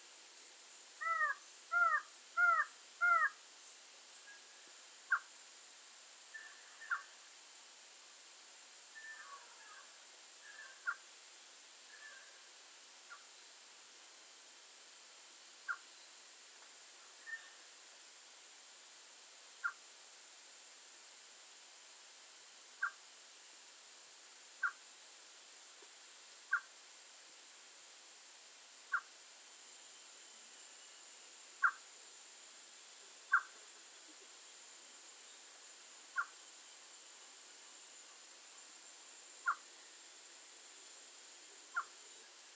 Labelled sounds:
White-shouldered Antshrike (Thamnophilus aethiops)